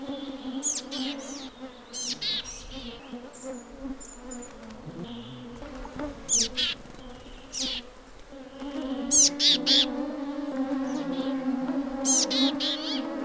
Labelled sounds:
Grey-headed Chickadee (Poecile cinctus)
- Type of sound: begging call, call
- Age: juvenile
- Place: Lemmenjoki National Park, Northern Lapland, Lapland, Finland
- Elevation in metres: 280
- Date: 2014-07-05 11:00